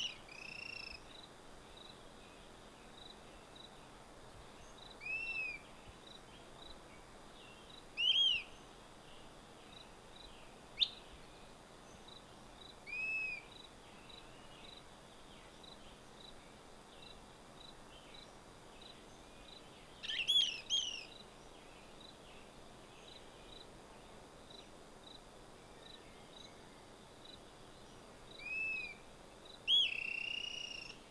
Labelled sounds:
Dusky-capped Flycatcher (Myiarchus tuberculifer)
- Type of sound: call